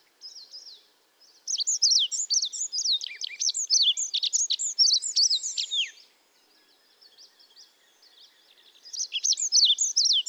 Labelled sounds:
Olive-backed Pipit (Anthus hodgsoni)
- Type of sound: song